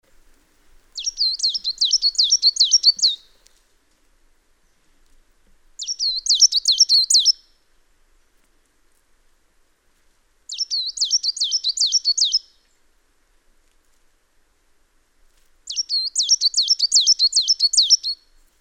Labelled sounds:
Coal Tit (Periparus ater)
- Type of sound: song
- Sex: male
- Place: Perechyns'kyi district, Zakarpats'ka oblast, Ukraine
- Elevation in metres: 850
- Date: 2015-12-29 13:00